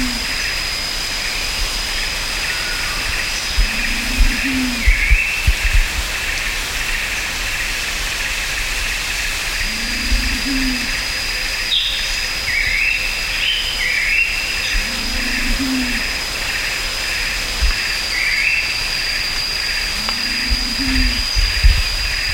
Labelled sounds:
Green Imperial Pigeon (Ducula aenea)
- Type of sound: song